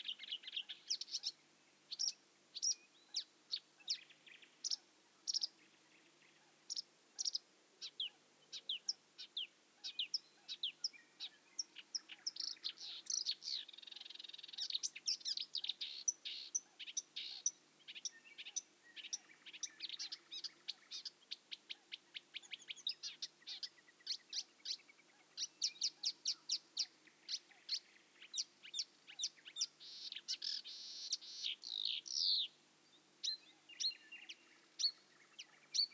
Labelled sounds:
Marsh Warbler (Acrocephalus palustris)
- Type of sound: song